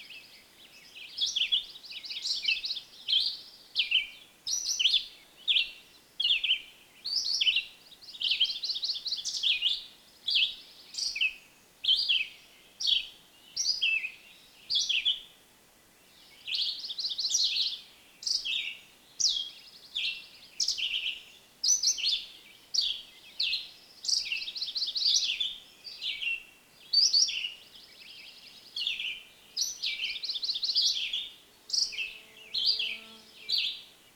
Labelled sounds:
Red-eyed Vireo (Vireo olivaceus)
- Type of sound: song